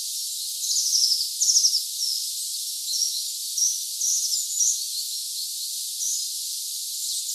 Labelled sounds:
Eurasian Blue Tit (Cyanistes caeruleus)
- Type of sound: call
- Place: Buros, Pyrénées-Atlantiques, Aquitaine, France
- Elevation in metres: 220
- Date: 2014-01-09 11:00